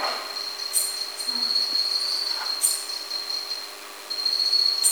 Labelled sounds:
Fieber's Walking Bush-cricket (Psorodonotus fieberi)
- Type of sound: calling song
- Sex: male
- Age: adult
- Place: Kyustendil, Rila mountains, Drojan Pass, Bulgaria
- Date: 1980-08-30
- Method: studio recording
- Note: Filename: psfi8005_062.wav; light: position-detection lamp; recorder: Racal; microphone: B&K 1/2?; tape no.: R80-3